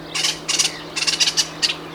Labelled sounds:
Common Starling (Sturnus vulgaris)
- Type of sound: call
- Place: Gedser, Danmarksgade, Denmark
- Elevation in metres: 8
- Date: 2017-05-19 06:28